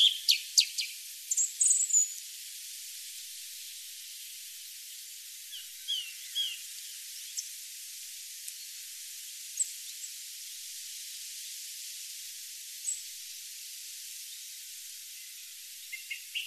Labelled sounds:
Song Thrush (Turdus philomelos)
- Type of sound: song